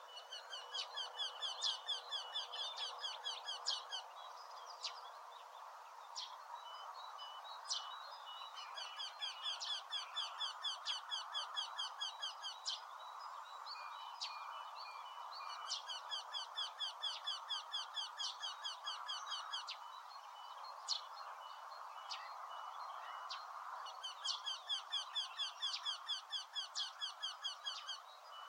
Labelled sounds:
Eurasian Wryneck (Jynx torquilla)
- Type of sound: song